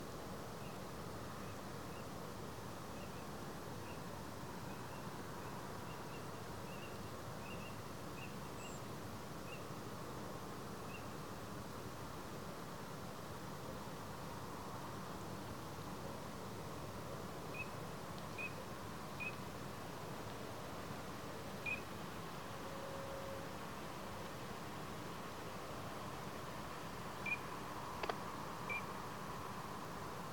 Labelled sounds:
Eurasian Teal (Anas crecca)
- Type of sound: nocturnal flight call
- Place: Hachmühlen, Niedersachsen, Germany
- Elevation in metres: 110
- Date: 2021-04-20 01:05